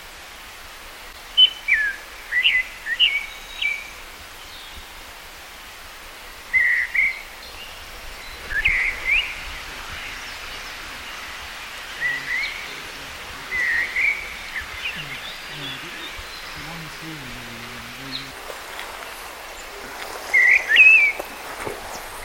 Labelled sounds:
Chinese Thrush (Turdus mupinensis)
- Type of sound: song
- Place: Beishan National Forest Park, Haidong, Qinghai, China
- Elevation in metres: 3200
- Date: 2014-07-01 07:00